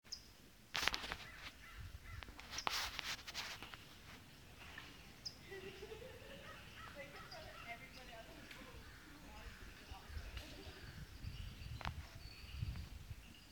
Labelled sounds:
Hooded Warbler (Setophaga citrina)
- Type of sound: call
- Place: Santa Cruz, Santa Cruz County, California, United States
- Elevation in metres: 0
- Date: 2014-01-15 13:30
- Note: Vagrant in this region. Male plumage, maybe a first-winter male. Recorded at less than 5 meters, appeared somewhat agitated